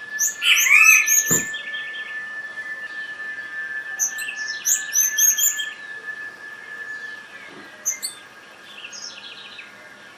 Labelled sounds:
Crowned Slaty Flycatcher (Griseotyrannus aurantioatrocristatus)
- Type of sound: song